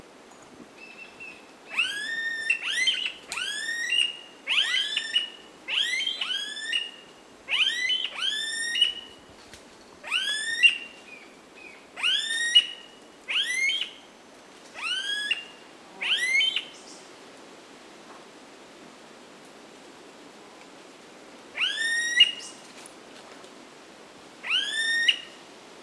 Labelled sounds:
Smooth-billed Ani (Crotophaga ani)
- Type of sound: call
- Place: road to the Rio Cuyuni east of Tumeremo, Bolivar, Venezuela
- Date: 2006-12-30 13:00